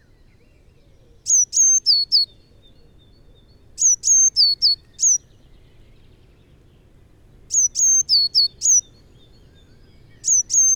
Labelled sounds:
Eurasian Blue Tit (Cyanistes caeruleus)
- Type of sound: song